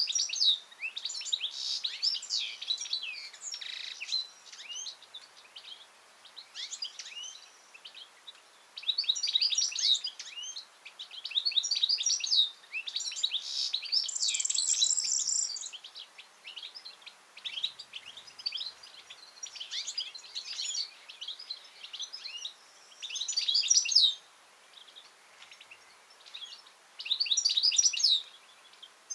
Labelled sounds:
European Goldfinch (Carduelis carduelis)